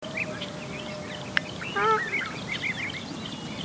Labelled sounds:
South African Shelduck (Tadorna cana)
- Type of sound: flight call
- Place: Benfontijn Gamereserve, Lejweleputswa, Free State, South Africa
- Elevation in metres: 1200
- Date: 2013-01-19